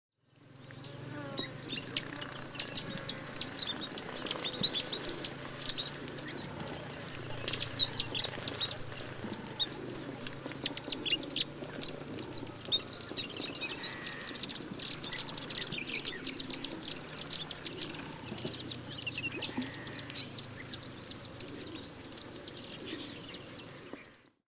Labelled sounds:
Brown Firefinch (Lagonosticta nitidula)
- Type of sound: call
- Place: River wetland east of Mbala, Northern province, Zambia
- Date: 2016-09-16 10:00